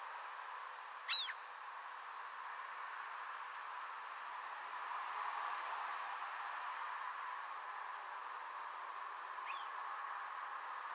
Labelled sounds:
Common Gull (Larus canus)
- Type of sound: nocturnal flight call
- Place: Arrondissement de Caen (near Feuguerolles-Bully), Calvados, Normandie, France
- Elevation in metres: 60
- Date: 2021-09-21 21:03